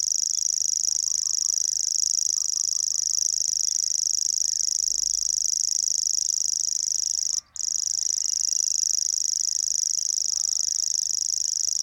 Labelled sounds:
Common Grasshopper Warbler (Locustella naevia)
- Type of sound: song